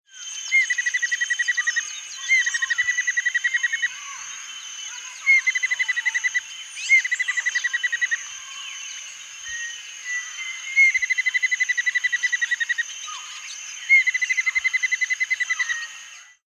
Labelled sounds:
Northern White-fringed Antwren (Formicivora intermedia)
- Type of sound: call
- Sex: female
- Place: Mana Dulce, Cundinamarca, Colombia
- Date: 2010-01-04 18:15